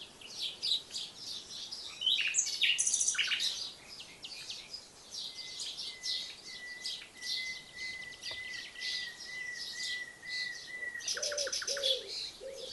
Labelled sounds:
House Sparrow (Passer domesticus)